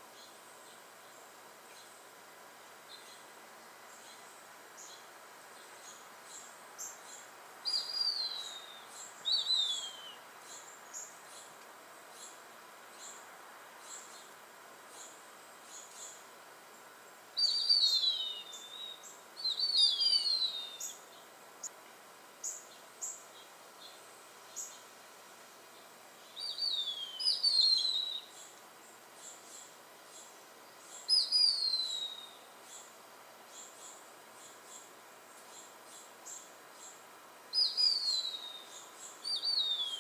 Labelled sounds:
Mississippi Kite (Ictinia mississippiensis)